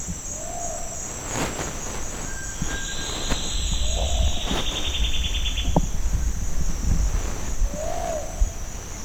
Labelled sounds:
Chestnut-belted Gnateater (Conopophaga aurita)
- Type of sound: song
- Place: Itapiranga, Amazonas, Brazil
- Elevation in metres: 10
- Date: 2016-07-02 08:30